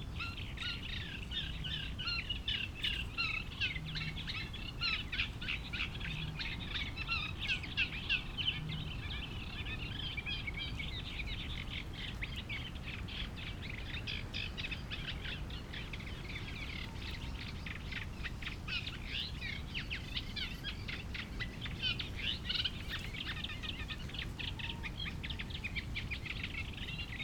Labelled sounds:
Eurasian Reed Warbler (Acrocephalus scirpaceus)
- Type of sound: song